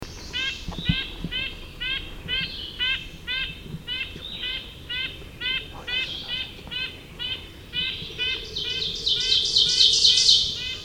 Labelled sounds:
Red-breasted Nuthatch (Sitta canadensis)
- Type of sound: call
- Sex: male
- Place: Caroline (near Brooktondale), Tompkins County, New York, United States
- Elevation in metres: 460
- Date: 2018-06-17 07:30